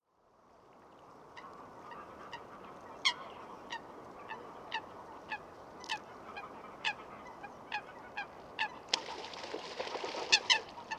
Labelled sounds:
Eurasian Coot (Fulica atra)
- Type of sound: call
- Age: adult
- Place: Kyrkbytjärn, Falun, Sweden
- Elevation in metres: 110
- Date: 2020-03-27 16:30
- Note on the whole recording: Calls from 4 birds during territorial dispute